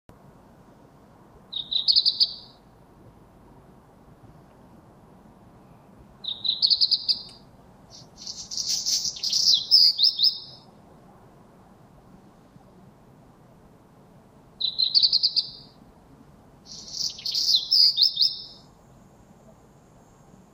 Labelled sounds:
Black Redstart (Phoenicurus ochruros)
- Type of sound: song
- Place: Dahme-Spreewald (Friedrichshof), Brandenburg, Germany
- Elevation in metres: 40
- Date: 2015-06-25 03:35